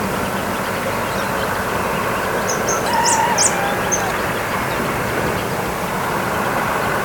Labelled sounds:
Purple-backed Sunbeam (Aglaeactis aliciae)
- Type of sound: call
- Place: El Mollino, Peru
- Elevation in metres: 3400
- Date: 2016-10-23 14:30